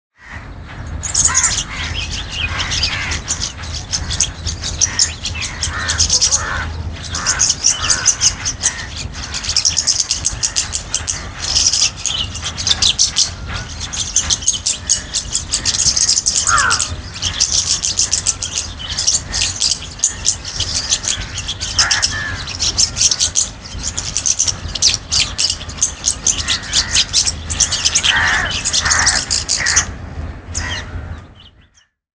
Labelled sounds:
Rosy Starling (Pastor roseus)
- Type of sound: call
- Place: Sewri Mudflats, Mumbai, Maharashtra, India
- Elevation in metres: 0
- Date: 2013-01-05 09:30